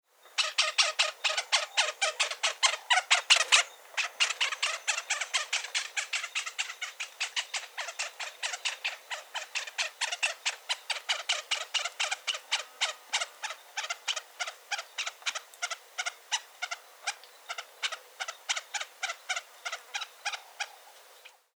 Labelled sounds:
Greater Honeyguide (Indicator indicator)
- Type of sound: call
- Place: Kasanka National Park, Zambia
- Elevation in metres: 1200
- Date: 2020-06-20